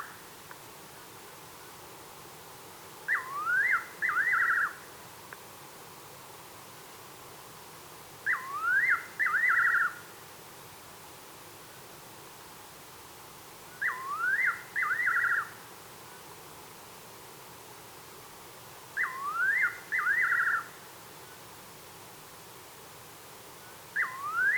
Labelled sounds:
Fiery-necked Nightjar (Caprimulgus pectoralis)
- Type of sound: song